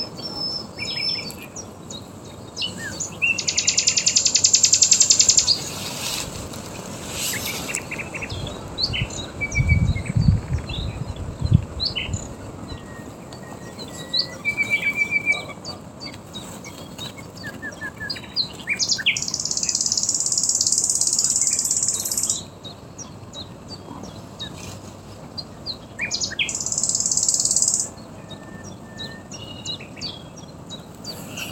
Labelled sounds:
Common Nightingale (Luscinia megarhynchos)
- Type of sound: song